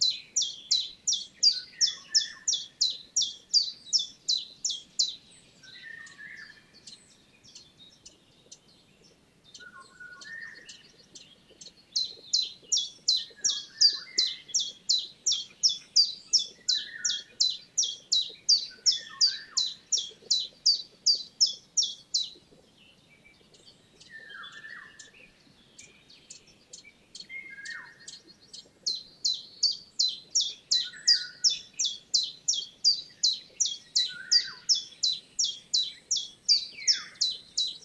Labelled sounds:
Common Chiffchaff (Phylloscopus collybita)
- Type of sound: song